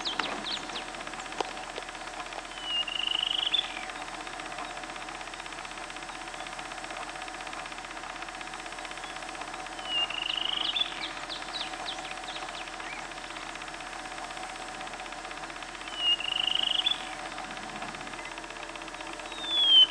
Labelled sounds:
African Rock Pipit (Anthus crenatus)